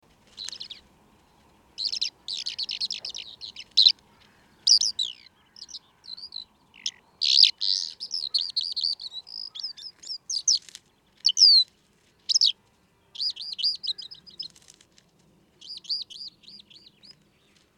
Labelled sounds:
Eurasian Skylark (Alauda arvensis)
- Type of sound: call
- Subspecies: arvensis
- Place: Prunay-sur-Essonne, Essonne, Île-de-France, France
- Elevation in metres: 110
- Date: 2016-03-11 11:00
- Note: Two birds fighting in flight near ground